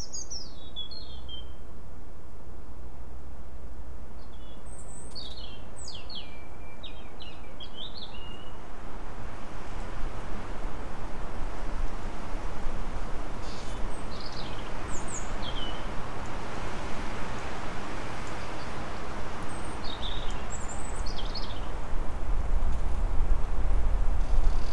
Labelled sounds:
European Robin (Erithacus rubecula)
- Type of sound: song